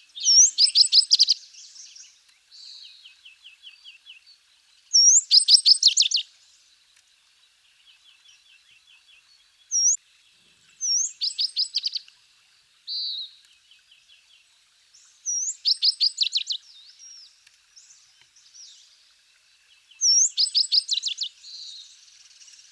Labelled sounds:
Oaxaca Sparrow (Aimophila notosticta)
- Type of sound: song